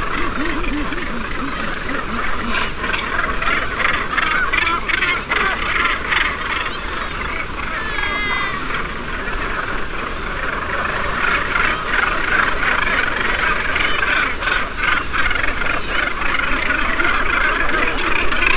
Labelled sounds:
Northern Gannet (Morus bassanus)